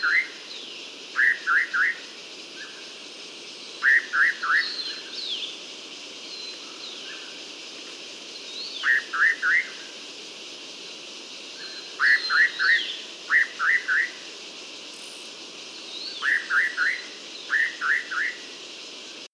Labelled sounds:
Taiwan Scimitar Babbler (Pomatorhinus musicus)
- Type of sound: call